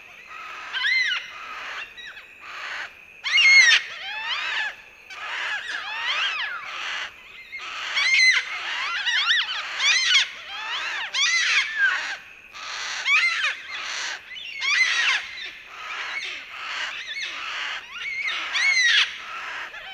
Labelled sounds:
Yellow-tailed Black Cockatoo (Zanda funerea)
- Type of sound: call